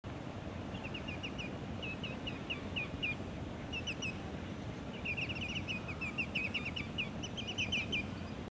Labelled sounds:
Common Greenshank (Tringa nebularia)
- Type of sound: flight call
- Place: Sayung, Kabupaten Demak, Jawa Tengah, Indonesia
- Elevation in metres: 0
- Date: 2007-02-13 09:00